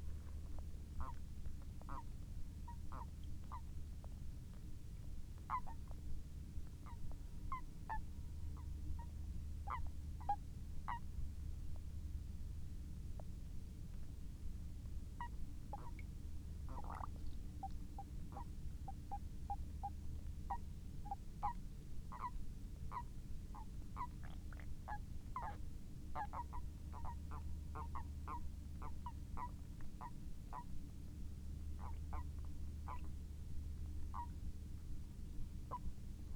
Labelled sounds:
Common Toad (Bufo bufo)
- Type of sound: advertisement call